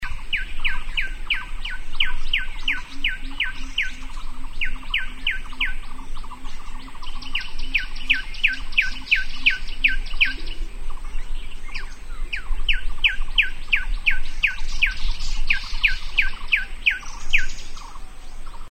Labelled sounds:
Pin-striped Tit-Babbler (Mixornis gularis)
- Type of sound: song
- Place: Tea estate near Kaziranga National Park, India
- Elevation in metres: 100
- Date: 2011-04-14 09:45
- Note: Pin-striped Tit-Babbler